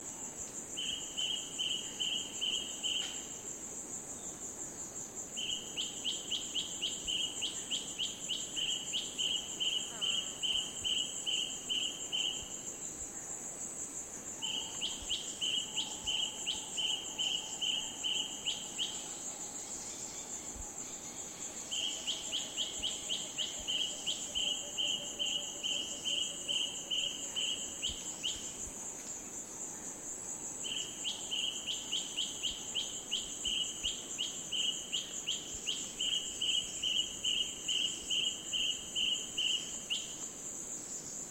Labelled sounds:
Sharpe's Apalis (Apalis sharpii)
- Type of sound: song
- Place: Parc National du Banco, Ivory Coast
- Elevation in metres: 30
- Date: 2016-04-26 09:30
- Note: Moving in the canopy. Juvenile seen as well